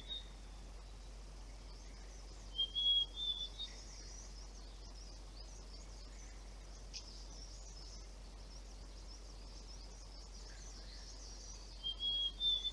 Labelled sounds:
Large Niltava (Niltava grandis)
- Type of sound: song